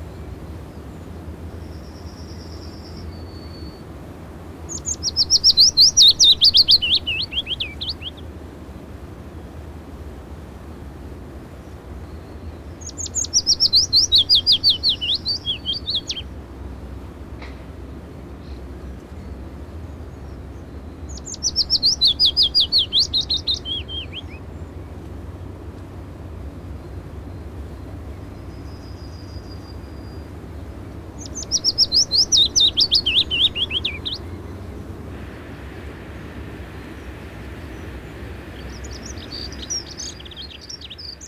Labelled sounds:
Willow Warbler (Phylloscopus trochilus)
- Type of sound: song